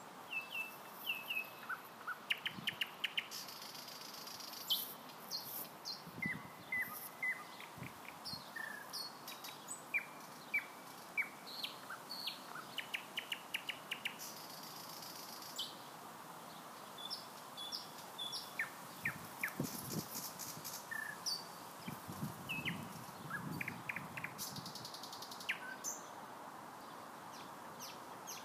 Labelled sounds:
Thrush Nightingale (Luscinia luscinia)
- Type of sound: song